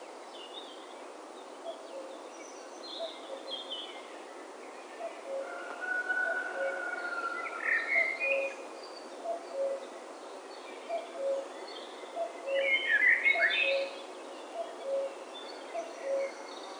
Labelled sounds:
Common Cuckoo (Cuculus canorus)
- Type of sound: song